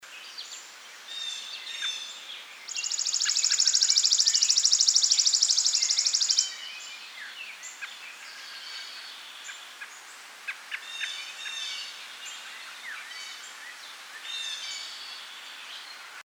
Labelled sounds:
Chipping Sparrow (Spizella passerina)
- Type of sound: song
- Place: W Lancaster, Lancaster Co., Pennsylvania, United States
- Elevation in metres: 130
- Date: 2012-05-08 08:00
- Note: One natural song from unseen bird at top of cherry tree in suburban yard